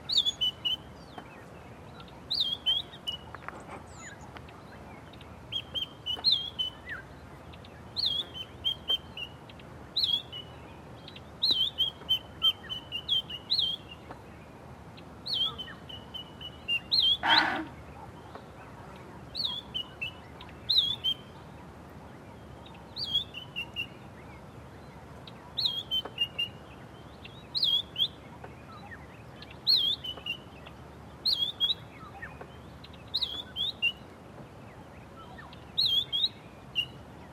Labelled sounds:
White-browed Scrub Robin (Cercotrichas leucophrys)
- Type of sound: song